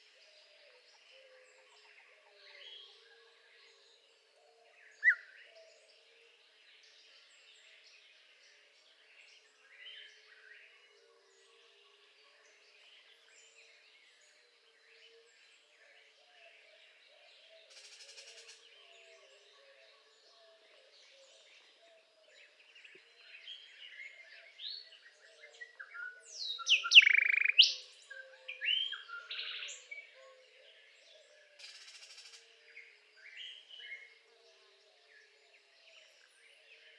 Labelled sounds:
Sinaloa Wren (Thryophilus sinaloa)
- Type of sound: song